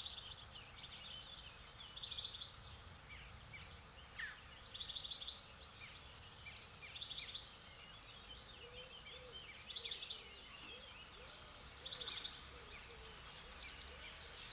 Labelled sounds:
Common Swift (Apus apus)
- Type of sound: flight call